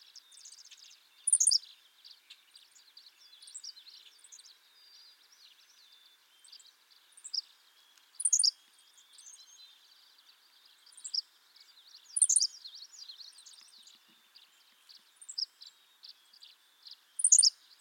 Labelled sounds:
Henslow's Sparrow (Centronyx henslowii)
- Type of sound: song